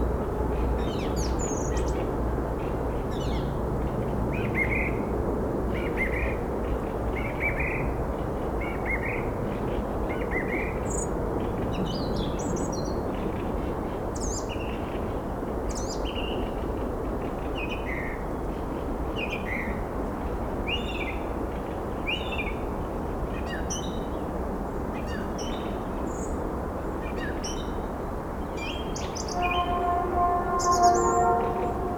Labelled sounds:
Song Thrush (Turdus philomelos)
- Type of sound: song